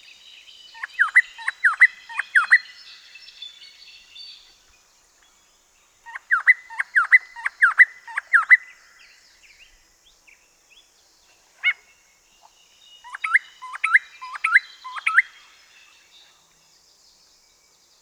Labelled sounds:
Spotted Wren (Campylorhynchus gularis)
- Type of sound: song